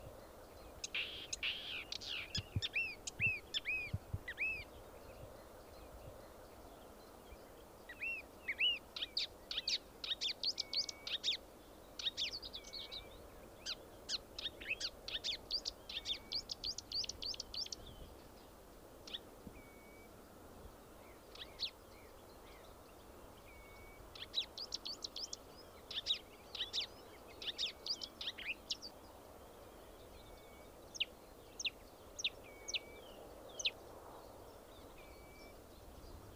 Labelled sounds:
Marsh Warbler (Acrocephalus palustris)
- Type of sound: song
- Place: Lexmond, Vijfheerenlanden, Zuid-Holland, Netherlands
- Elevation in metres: 0
- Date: 2020-05-21 08:30
- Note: Here it gives some short strophes instead of a continuos song. It also gives an imitation of the call of a Black Tern - Chlidonias niger